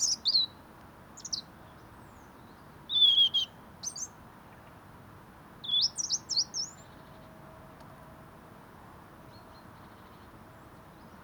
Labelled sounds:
European Robin (Erithacus rubecula)